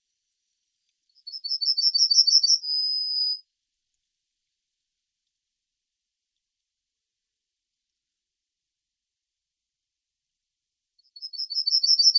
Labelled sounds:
Yellowhammer (Emberiza citrinella)
- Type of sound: song